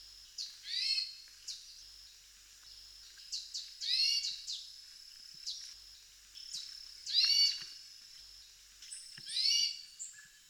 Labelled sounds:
Russet Nightingale-Thrush (Catharus occidentalis)
- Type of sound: call
- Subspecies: lambi
- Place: Concordia Municipality, Sinaloa, Mexico
- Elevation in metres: 2000
- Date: 2020-07-10 10:00